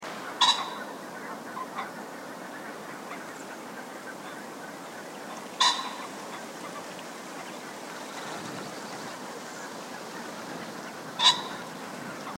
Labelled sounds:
Common Pheasant (Phasianus colchicus)
- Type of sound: call
- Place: Schiermonnikoog, Schiermonnikoog, Friesland, Netherlands
- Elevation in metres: 0
- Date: 2012-10-28 09:30